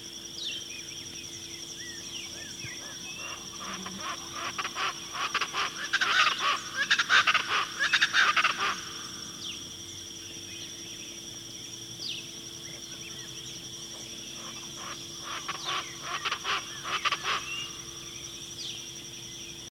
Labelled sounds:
Speckled Chachalaca (Ortalis guttata)
- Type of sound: song